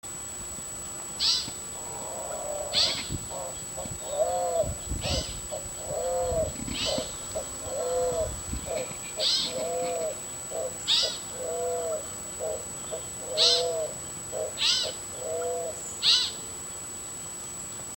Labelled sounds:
Spot-winged Pigeon (Patagioenas maculosa)
- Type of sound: song
- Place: Hidráulica - Capão do Leão, Rio Grande do Sul, Brazil
- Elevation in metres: 30
- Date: 2007-06-17 12:28